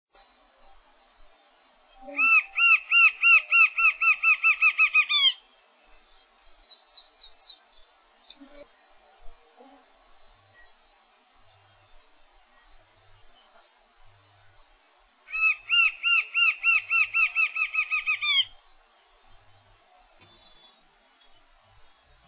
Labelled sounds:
Rufous-capped Antshrike (Thamnophilus ruficapillus)
- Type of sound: call, song
- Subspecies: ruficapillus
- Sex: female, male
- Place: Reserva otamendi, Campana, Buenos Aires, Argentina
- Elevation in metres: 20
- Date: 1998-05-02 09:30
- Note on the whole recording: First songs are by a male antshrike, the last song was apparently by its female, the last calls are mostly by the female (seen). A territorial pair living in native tala woodland